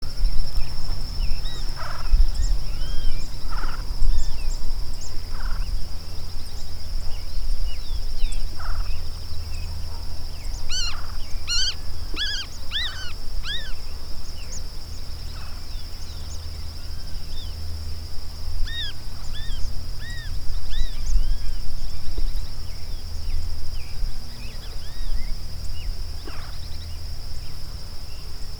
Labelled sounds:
Cinereous Harrier (Circus cinereus)
- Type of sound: flight call
- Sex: female, male
- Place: Fundação Tupahue - Pelotas, Rio Grande do Sul, Brazil
- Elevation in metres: 0
- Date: 2008-12-07 08:10